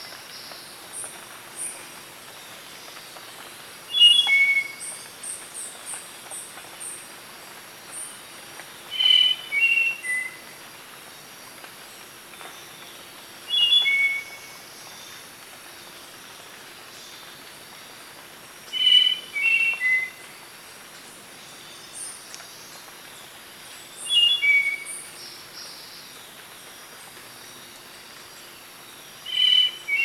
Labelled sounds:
Speckled Nightingale-Thrush (Catharus maculatus)
- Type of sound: song